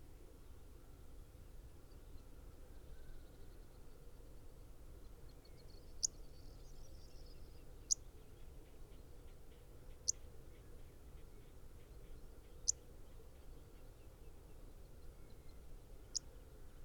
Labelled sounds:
Corn Bunting (Emberiza calandra)